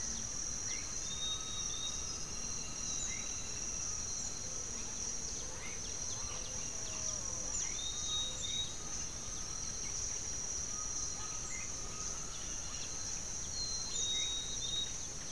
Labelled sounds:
Purple-throated Euphonia (Euphonia chlorotica)
- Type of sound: call
- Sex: male
- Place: Fazenda São Miguel, Itajá, Goiás, Brazil
- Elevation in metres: 550
- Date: 2024-01-20 6:04
- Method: in the hand